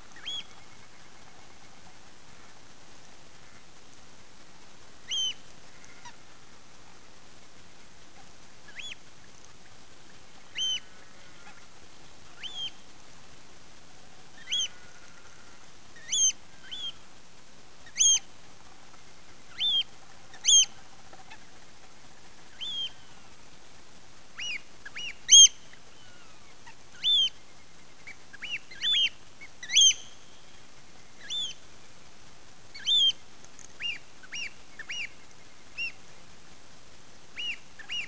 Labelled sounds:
Eurasian Oystercatcher (Haematopus ostralegus)